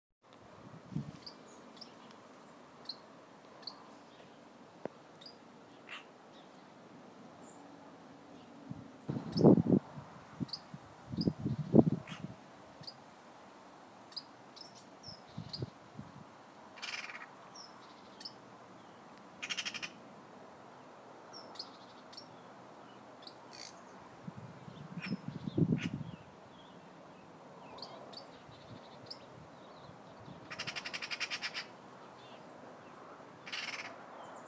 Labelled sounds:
Eurasian Magpie (Pica pica)
- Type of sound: call
- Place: Capel-le-Ferne, Kent, England, United Kingdom
- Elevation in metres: 120
- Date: 2014-09-21 09:00
- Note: soft social calls from group